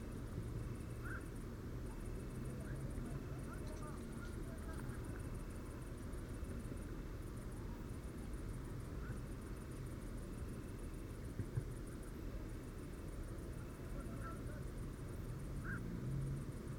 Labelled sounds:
Black-crowned Night Heron (Nycticorax nycticorax)
- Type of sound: nocturnal flight call
- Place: Saint-Junien, Haute-Vienne, Nouvelle-Aquitaine, France
- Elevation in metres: 220
- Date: 2021-09-11 22:43